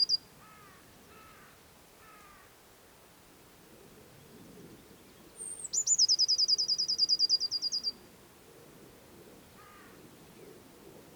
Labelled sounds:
Eurasian Blue Tit (Cyanistes caeruleus)
- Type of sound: song